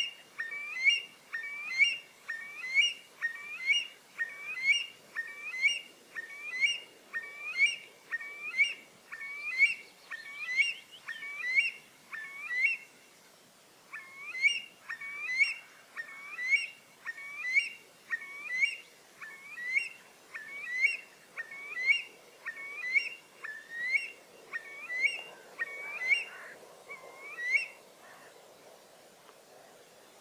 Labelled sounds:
Eurasian Curlew (Numenius arquata)
- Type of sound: call